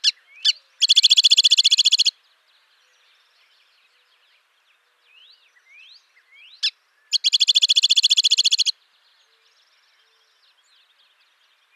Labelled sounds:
Canyon Towhee (Melozone fusca)
- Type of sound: song